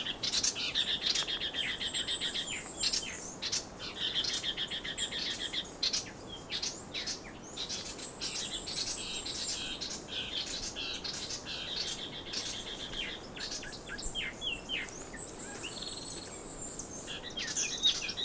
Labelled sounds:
Sepia-brown Wren (Cinnycerthia olivascens)